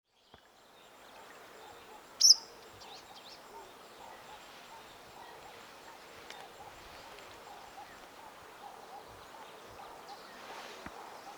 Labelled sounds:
Cape Wagtail (Motacilla capensis)
- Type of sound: call
- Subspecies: wellsi
- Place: Uasin Gishu County, Kenya
- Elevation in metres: 2200
- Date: 2018-11-10 08:20